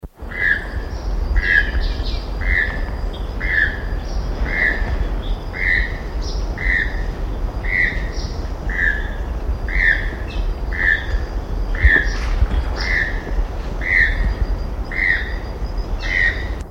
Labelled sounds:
Choco Toucan (Ramphastos brevis)
- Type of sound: call
- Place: Mindo area, Ecuador
- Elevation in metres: 1800
- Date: 1999-10-03 12:30